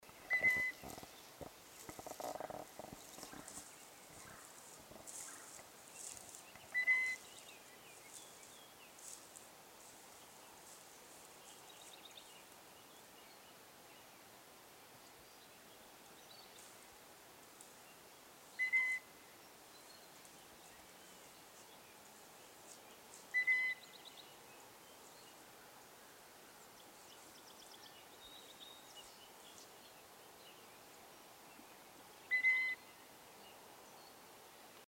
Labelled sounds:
Blue Jay (Cyanocitta cristata)
- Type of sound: alarm call, call
- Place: Cranberry Lake Park, Oakland County, Michigan, United States
- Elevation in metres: 300
- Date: 2016-05-16 18:00
- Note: Defending nest with eggs. Same bird as XC390941. Editing: High-pass filter, cutoff frequency 1kHz, some amplification. Equipment: Olympus WS-822 digital recorder with Audio-technica ATR 6550 shotgun